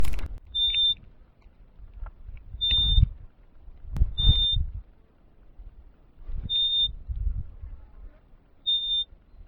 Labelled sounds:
Black Honeyeater (Sugomel niger)
- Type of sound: call
- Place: Lark Quarry, Australia
- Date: 2009-06-21